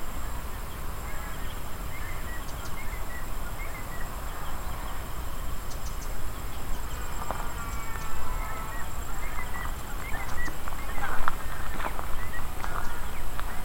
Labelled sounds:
White-browed Robin-Chat (Cossypha heuglini)
- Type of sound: call